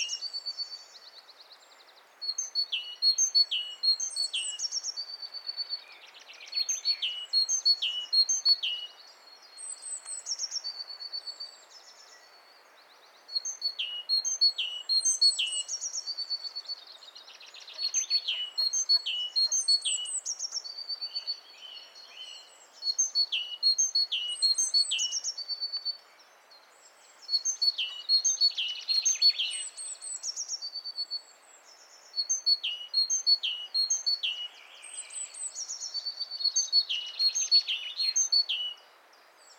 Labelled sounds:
Great Tit (Parus major)
- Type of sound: song